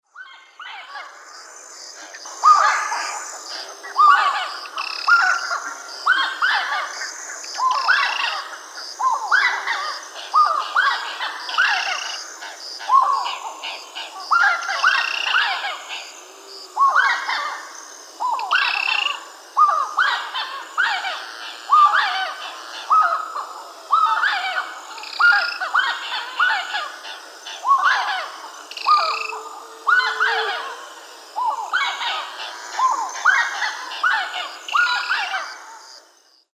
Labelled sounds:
Giant Wood Rail (Aramides ypecaha)
- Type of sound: song
- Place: Estancia 11 de Junio, Paraguay
- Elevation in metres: 11
- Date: 2000-04-30